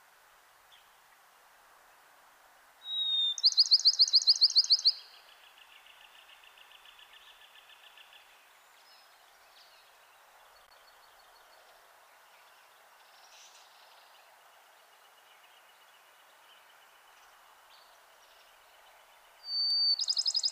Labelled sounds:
Bachman's Sparrow (Peucaea aestivalis)
- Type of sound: song